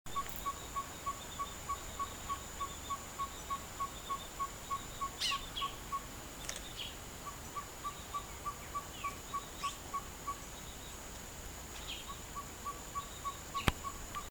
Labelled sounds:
Crimson-backed Tanager (Ramphocelus dimidiatus)
- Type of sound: song
- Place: Coloso, Sucre, Montes de Maria, Colombia
- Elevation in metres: 300
- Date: 2011-08-08 08:00